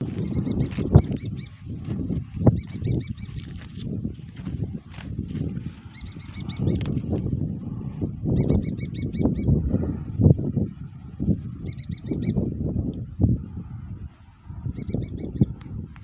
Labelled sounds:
Common Kestrel (Falco tinnunculus)
- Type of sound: call
- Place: Oldonyosambu, Arusha, Tanzania
- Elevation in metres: 1800
- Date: 2020-10-18 12:53